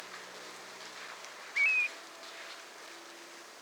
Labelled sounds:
European Golden Plover (Pluvialis apricaria)
- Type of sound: flight call
- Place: Marck, Pas-de-Calais, Hauts-de-France, France
- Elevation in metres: 0
- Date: 2021-09-05 07:00